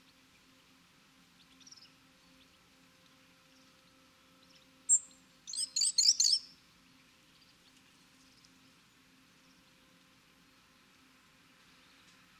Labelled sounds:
European Robin (Erithacus rubecula)